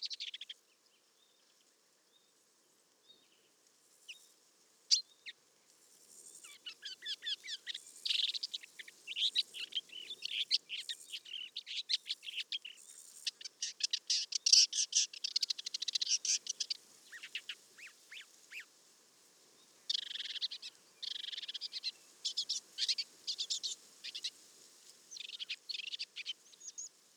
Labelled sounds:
Woodchat Shrike (Lanius senator)